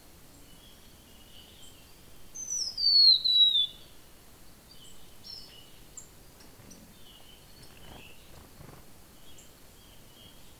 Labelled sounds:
Chestnut-bellied Mountain Tanager (Dubusia castaneoventris)
- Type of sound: song